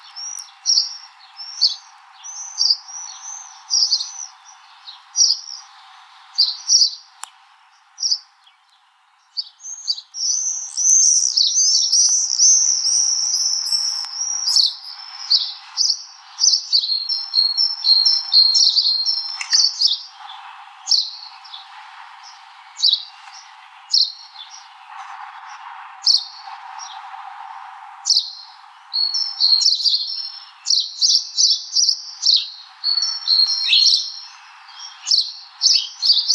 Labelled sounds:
House Sparrow (Passer domesticus)